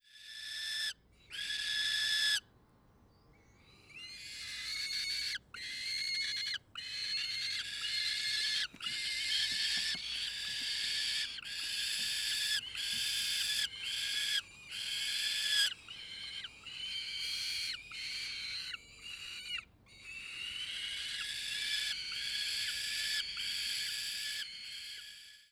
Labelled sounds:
Peregrine Falcon (Falco peregrinus)
- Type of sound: begging call
- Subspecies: brookei
- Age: nestling
- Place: Vega de Toledo (near Toledo), Toledo, Castilla-La Mancha, Spain
- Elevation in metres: 500
- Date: 2023-05-09 10:30
- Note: Three chickens from a hacking project